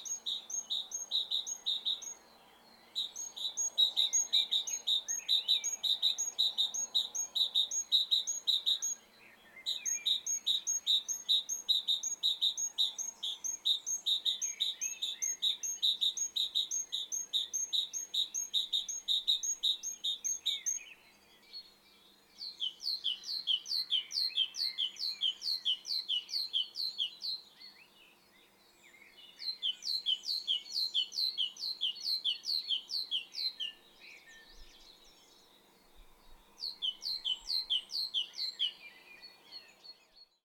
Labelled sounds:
Great Tit (Parus major)
- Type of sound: song